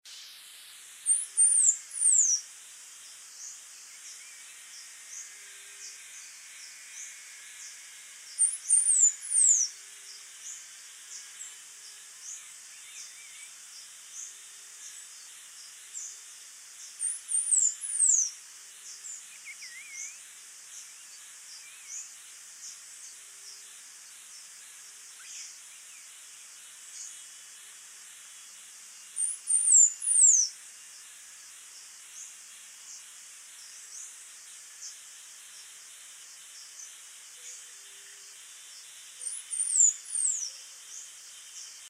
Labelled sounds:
Half-collared Sparrow (Arremon semitorquatus)
- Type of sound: song
- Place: Serra da Bocaina, São José do Barreiro, São Paulo, Brazil
- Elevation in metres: 1400
- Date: 1998-01-23 8:10
- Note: DCB 213-17